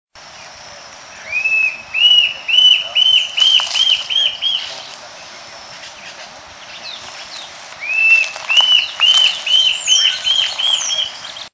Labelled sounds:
Tufted Antshrike (Mackenziaena severa)
- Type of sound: song
- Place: Parque Provincial Moconá, Misiones, Argentina
- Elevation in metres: 190